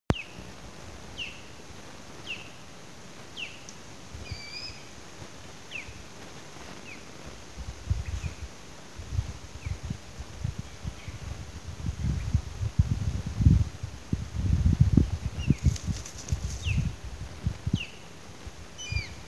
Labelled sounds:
Western Osprey (Pandion haliaetus)
- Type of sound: flight call
- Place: Guanaja, Road to North-East Bight, Honduras
- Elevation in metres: 30
- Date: 2016-12-01 09:30
- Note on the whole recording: 4 birds interacting in flight